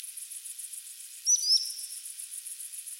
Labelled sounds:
Common Sandpiper (Actitis hypoleucos)
- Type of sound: nocturnal flight call
- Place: Nationalparkzentrum Wattenmeer (near Cuxhaven), Niedersachsen, Germany
- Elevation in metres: 10
- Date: 2023-07-29 00:30